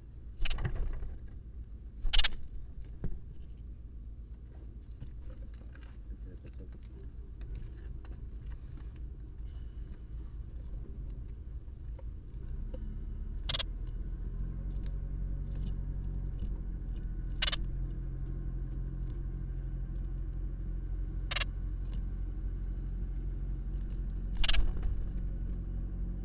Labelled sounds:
Streak-backed Oriole (Icterus pustulatus)
- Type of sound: call